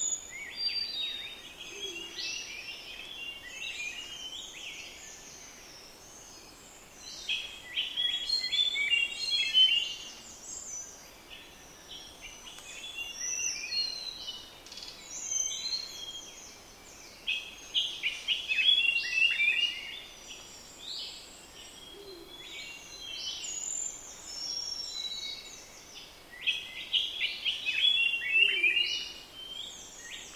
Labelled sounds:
Visayan Bulbul (Hypsipetes guimarasensis)
- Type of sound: song